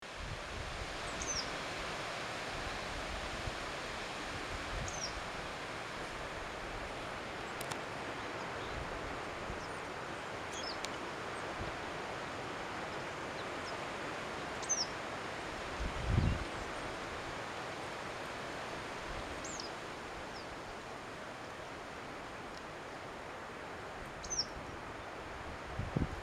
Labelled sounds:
Western Yellow Wagtail (Motacilla flava)
- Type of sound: song
- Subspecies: flava
- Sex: male
- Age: adult
- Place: Toky, Pidvolochys'kyi district, Ternopil's'ka oblast, Ukraine
- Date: 2022-05-15 16:50